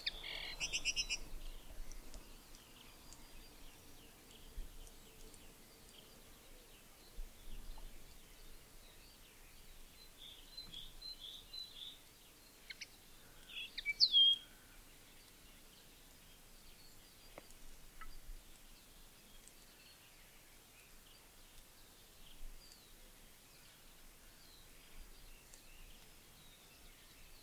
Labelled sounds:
Common Linnet (Linaria cannabina)
- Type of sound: song